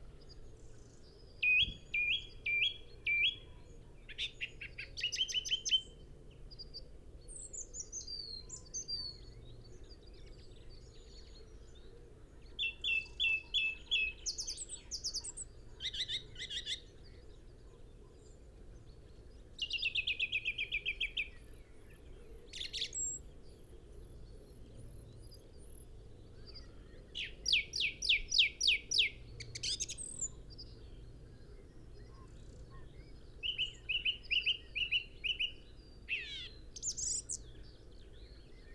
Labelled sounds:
Song Thrush (Turdus philomelos)
- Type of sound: song